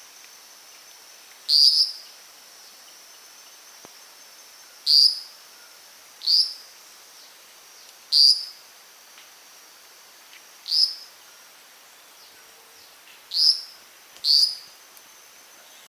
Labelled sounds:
Yellow-olive Flatbill (Tolmomyias sulphurescens)